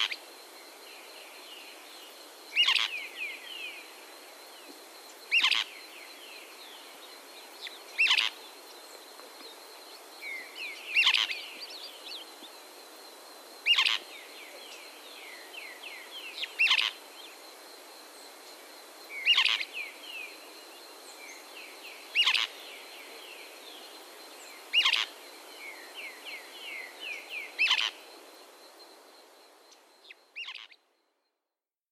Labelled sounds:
Highland Elaenia (Elaenia obscura)
- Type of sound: song